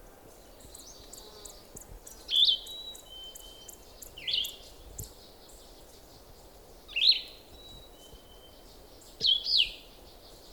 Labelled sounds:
Cassin's Vireo (Vireo cassinii)
- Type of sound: song